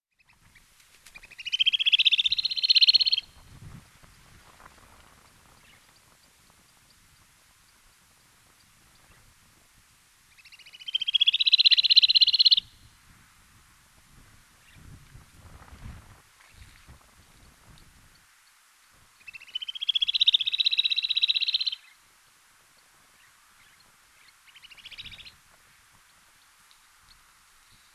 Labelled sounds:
Cordilleran Canastero (Asthenes modesta)
- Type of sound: song
- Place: Chivay area, Peru
- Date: 2009-08-04 15:00
- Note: ID certainty 100%. (Archiv. tape 548 side A track 71 seq. A)